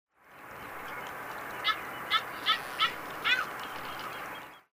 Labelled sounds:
Heermann's Gull (Larus heermanni)
- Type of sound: call
- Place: J Street Marina, Chula Vista, San Diego Co, California, United States
- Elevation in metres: 0
- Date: 2017-01-05 09:13